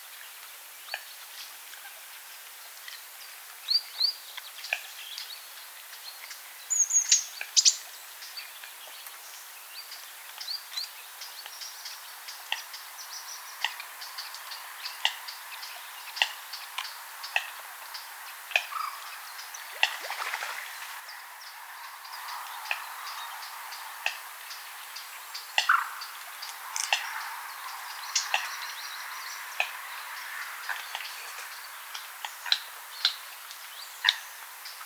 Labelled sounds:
Eurasian Coot (Fulica atra)
- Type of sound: call
- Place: Landsberg am Lech (near Thaining), Oberbayern, Bayern, Germany
- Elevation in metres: 650
- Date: 2021-09-10 9:18
- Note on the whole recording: special somehow exploring calls in the breeding area with ad. and juv. Coots . Cut from a longer recording